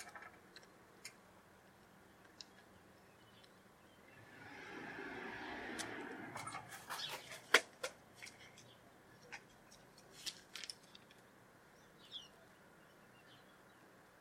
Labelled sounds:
Hooded Crow (Corvus cornix)